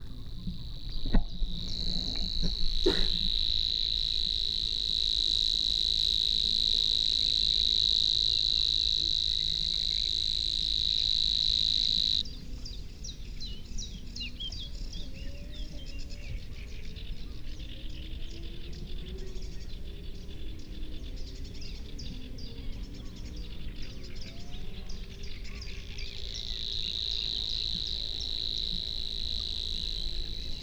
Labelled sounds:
Savi's Warbler (Locustella luscinioides)
- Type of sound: song
- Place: Arrondissement de Commercy (near Lachaussée), Meuse, Grand Est, France
- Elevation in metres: 220
- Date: 2023-05-13 09:30